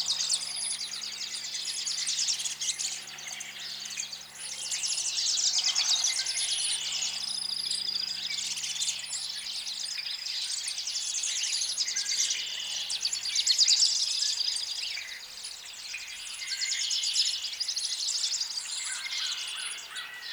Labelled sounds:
Chipping Sparrow (Spizella passerina)